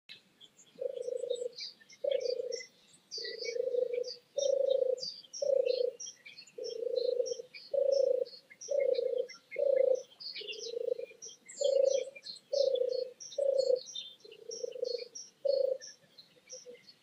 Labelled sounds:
European Turtle Dove (Streptopelia turtur)
- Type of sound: song
- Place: Premsdorf (near Tauche), Brandenburg, Germany
- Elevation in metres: 60
- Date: 2019-05-30 05:28